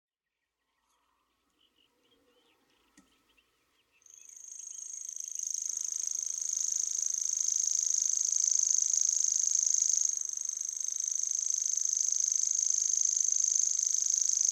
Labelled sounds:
Common Grasshopper Warbler (Locustella naevia)
- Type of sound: song
- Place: Forsmarksåns mynning, Östhammar, Uppsala County, Sweden
- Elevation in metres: 0
- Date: 2017-05-27 23:05